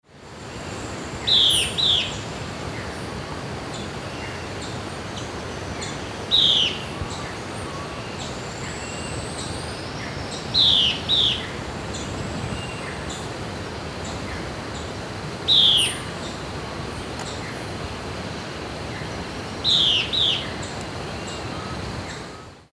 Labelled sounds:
Euler's Flycatcher (Lathrotriccus euleri)
- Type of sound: call
- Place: Jujuy: PN Calilegua, Argentina
- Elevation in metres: 1400
- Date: 2000-02-01 07:15
- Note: Tape ref. B 396-429